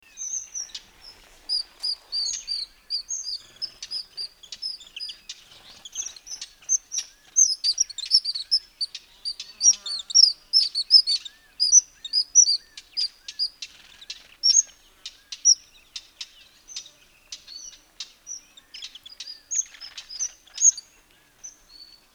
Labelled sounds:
Rufous Chatterer (Argya rubiginosa)
- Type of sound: call
- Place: Afar Plains, Ethiopia
- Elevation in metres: 950
- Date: 2014-12-22 07:30
- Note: natural vocalization; calls from a group of four birds moving low to mid-height through dense undergrowth along a riparian corridor through the plains